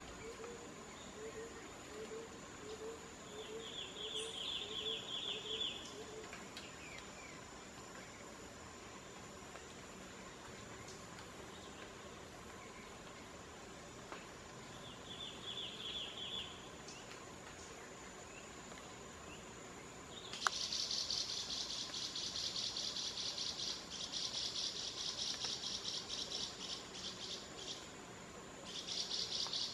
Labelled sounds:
Lemon-chested Greenlet (Hylophilus thoracicus)
- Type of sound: call, song
- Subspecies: aemulus
- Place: Finca Larandia, Vereda Peneya, Puerto Asís, Putumayo, Colombia
- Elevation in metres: 280
- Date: 2018-06-09 15:30